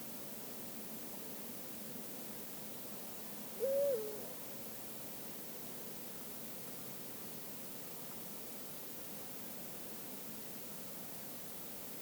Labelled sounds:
Eurasian Eagle-Owl (Bubo bubo)
- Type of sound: song